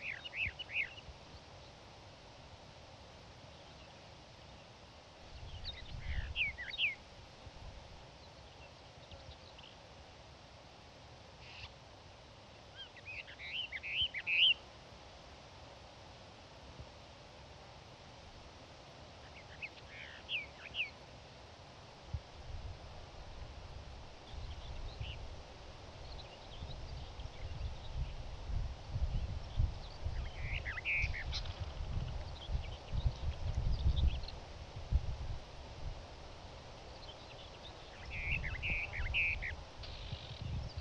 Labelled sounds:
Western Orphean Warbler (Curruca hortensis)
- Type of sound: song